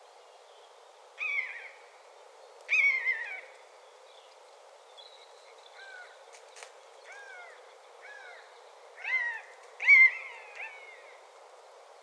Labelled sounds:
Common Buzzard (Buteo buteo)
- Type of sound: call, flight call
- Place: Les préjaudes (near Feuguerolles-Bully), Calvados, Normandy, France
- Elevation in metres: 40
- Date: 2024-04-07 21:16